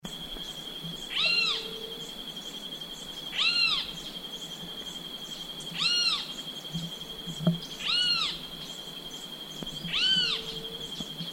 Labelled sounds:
Great Kiskadee (Pitangus sulphuratus)
- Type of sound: call, song
- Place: FLONA da Ipanema, Ipero, Brazil
- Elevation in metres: 550
- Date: 2011-05-16 10:00